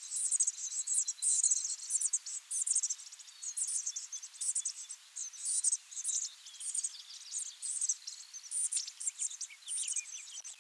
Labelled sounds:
American Bushtit (Psaltriparus minimus)
- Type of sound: call